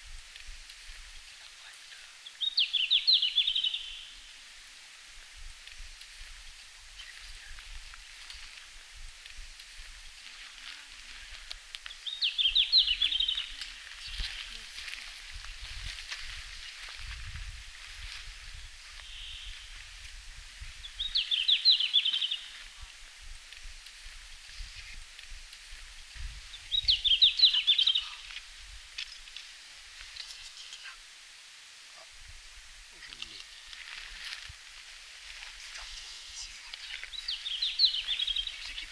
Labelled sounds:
Red-flanked Bluetail (Tarsiger cyanurus)
- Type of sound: song